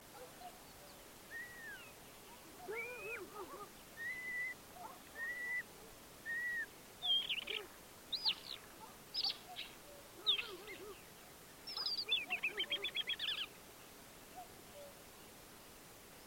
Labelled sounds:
Isabelline Wheatear (Oenanthe isabellina)
- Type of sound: song
- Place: Erdene, Töv, Mongolia
- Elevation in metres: 1600
- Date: 2017-06-01 08:00